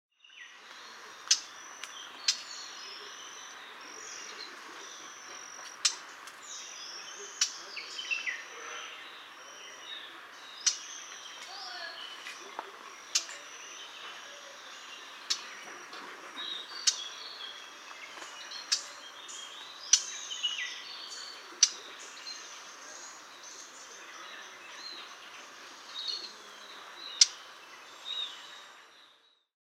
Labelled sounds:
Blyth's Reed Warbler (Acrocephalus dumetorum)
- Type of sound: call
- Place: Deshadan Mountain Resort, Munnar, Idukki County, Kerala, India
- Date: 2017-04-15 16:00